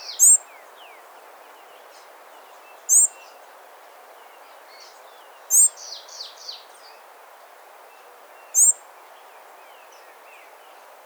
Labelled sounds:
Little Inca Finch (Incaspiza watkinsi)
- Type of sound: call, song
- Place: Gotas De Agua - Bosque Seco, Peru
- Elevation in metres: 700
- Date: 2023-12-15 07:00